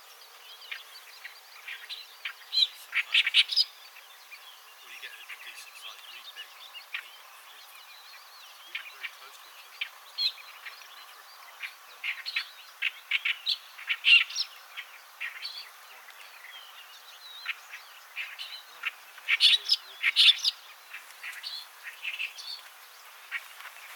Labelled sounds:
Clamorous Reed Warbler (Acrocephalus stentoreus)
- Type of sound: song